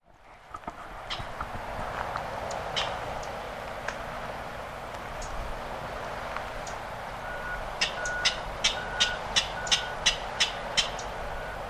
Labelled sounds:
Clapper Rail (Rallus crepitans)
- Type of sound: call
- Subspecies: caribaeus
- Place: Cabo Rojo, Pedernales, Pedernales, Dominican Republic
- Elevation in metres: 10
- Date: 2016-03-16 12:00